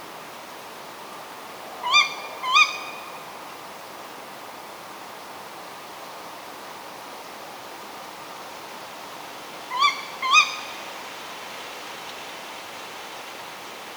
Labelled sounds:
Tawny Owl (Strix aluco)
- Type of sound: call